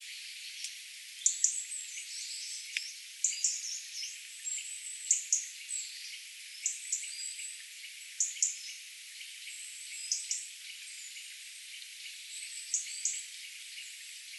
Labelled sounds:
European Robin (Erithacus rubecula)
- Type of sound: 'schnickern'
- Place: Siebentischwald, Augsburg, Bavarian Swabia, Bavaria, Germany
- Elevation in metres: 500
- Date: 2014-08-28 07:30